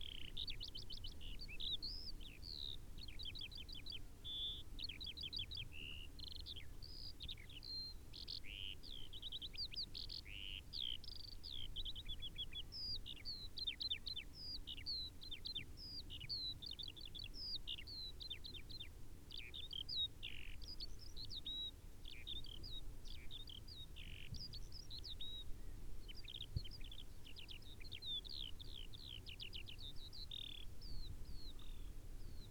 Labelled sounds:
Eurasian Skylark (Alauda arvensis)
- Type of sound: song